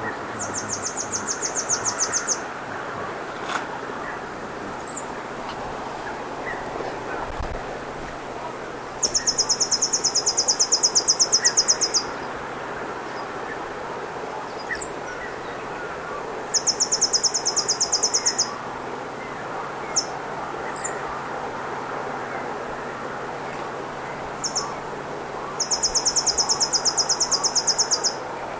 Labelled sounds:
Sichuan Leaf Warbler (Phylloscopus forresti)
- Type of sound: song